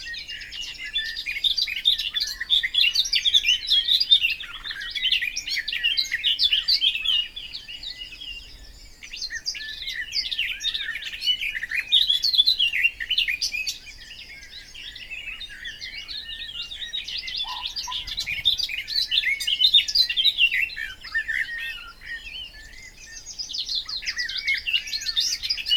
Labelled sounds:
Garden Warbler (Sylvia borin)
- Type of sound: song
- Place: Ryedale District (near West Lutton), North Yorkshire, England, United Kingdom
- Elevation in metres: 100
- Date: 2018-05-11 04:33
- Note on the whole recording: Garden warbler song soundscape ... not filtered ... open lavalier mics clipped to branch ... background noise